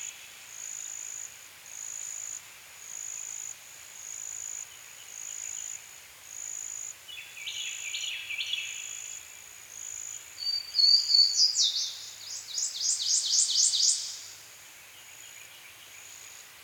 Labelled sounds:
Prothonotary Warbler (Protonotaria citrea)
- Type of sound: song